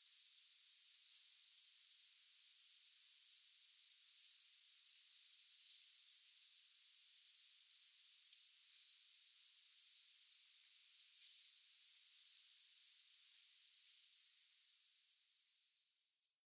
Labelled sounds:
Goldcrest (Regulus regulus)